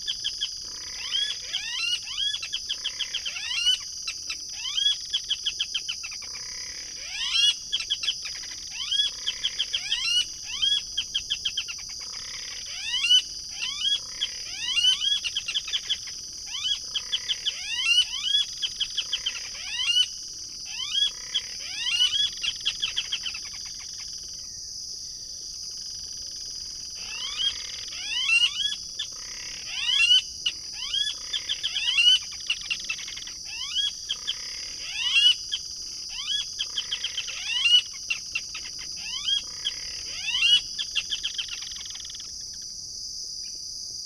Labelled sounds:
Blackish Rail (Pardirallus nigricans)
- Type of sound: song